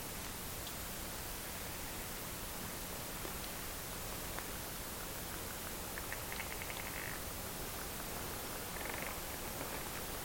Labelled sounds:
Red-crested Cotinga (Ampelion rubrocristatus)
- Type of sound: song
- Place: Sonsón, Antioquia, Vereda San Francisco, Cerro de las Palomas, Páramo de Sonsón, Colombia
- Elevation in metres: 3000
- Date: 2010-01-04 07:15
- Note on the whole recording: Ref: Tape OHM065A 0957. One bird singing in secondary forest. Natural vocalization. Distance to mic: 20m